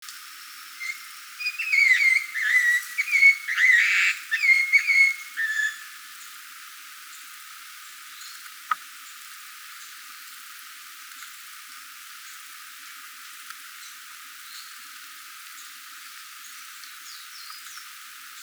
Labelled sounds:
Blue-bellied Parrot (Triclaria malachitacea)
- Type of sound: song
- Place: São Miguel Arcanjo, São Paulo, Brazil
- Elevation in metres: 800
- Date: 2020-06-18 06:30
- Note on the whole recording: FCF 2860